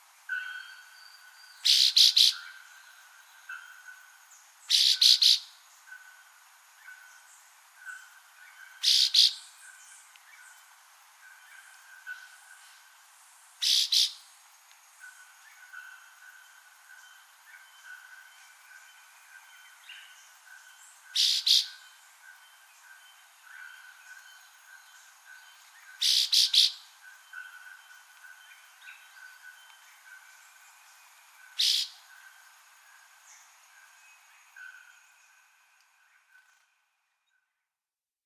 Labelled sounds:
Chestnut-bellied Euphonia (Euphonia pectoralis)
- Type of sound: call